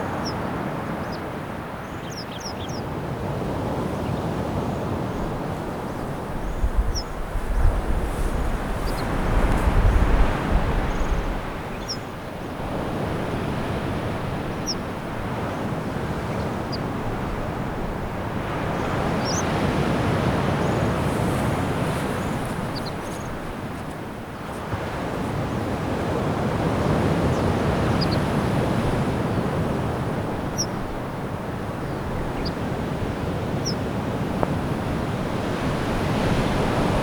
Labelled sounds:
White Wagtail (Motacilla alba)